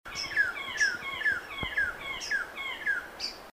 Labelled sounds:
Belford's Melidectes (Melidectes belfordi)
- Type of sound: call
- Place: Tari Gap, above 'Ambua Lodge', Southern Highlands, Papua New Guinea
- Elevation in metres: 2800
- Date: 2009-07-05 07:30